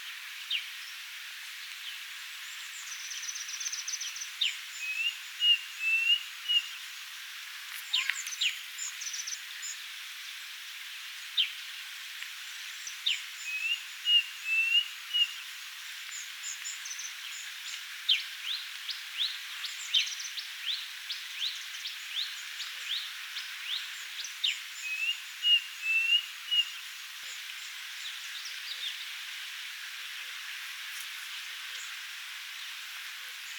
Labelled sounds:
Klaas's Cuckoo (Chrysococcyx klaas)
- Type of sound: call
- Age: adult
- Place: North Shewa, Amhara, Ethiopia
- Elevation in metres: 1600
- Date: 2019-10-24 10:00
- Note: Calls from single individual perched briefly in dry tree about 4 meters above ground, about 10 meters from stream